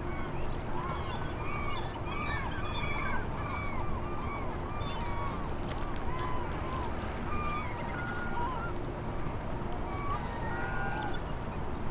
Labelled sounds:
Glaucous-winged Gull (Larus glaucescens)
- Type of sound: call